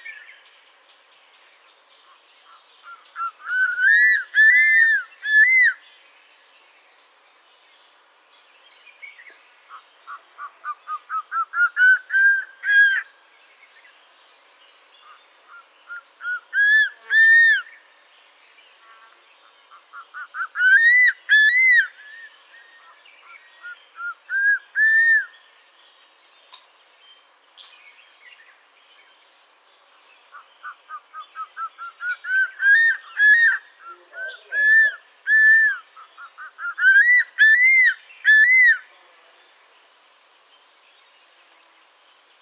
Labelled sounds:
Crested Serpent Eagle (Spilornis cheela)
- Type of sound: flight call